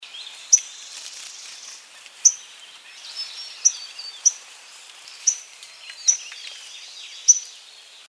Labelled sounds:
Vinaceous Rosefinch (Carpodacus vinaceus)
- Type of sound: call
- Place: Emei Shan National Park, Sichuan, China
- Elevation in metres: 2300
- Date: 2006-05-09 07:30